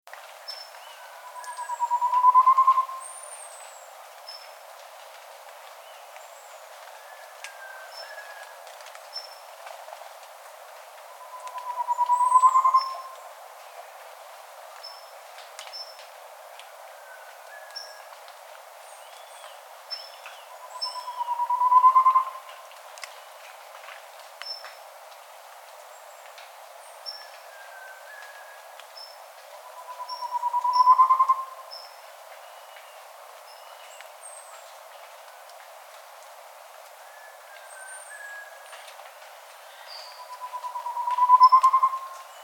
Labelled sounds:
Grey-naped Antpitta (Grallaria griseonucha)
- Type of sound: song
- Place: Pico Humboldt Trail, Parque Nacional Sierra Nevada, Mérida, Venezuela
- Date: 2007-01-12 09:00